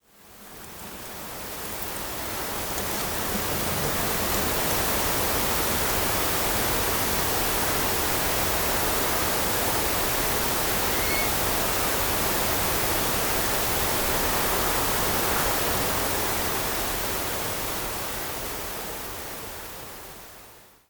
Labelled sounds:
Little Grebe (Tachybaptus ruficollis)
- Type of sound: nocturnal flight call
- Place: Niton, Isle of Wight, England, United Kingdom
- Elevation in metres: 90
- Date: 2021-04-09 02:55